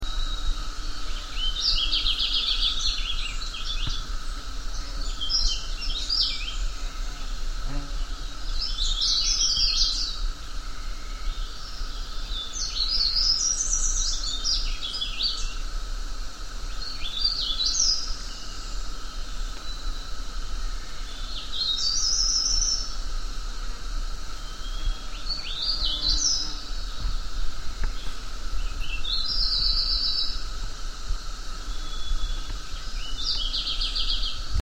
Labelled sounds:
Lompobattang Leaf Warbler (Phylloscopus sarasinorum)
- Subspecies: sarasinorum
- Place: Mount Lompobattang, Sulawesi, Indonesia
- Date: 2009-06-18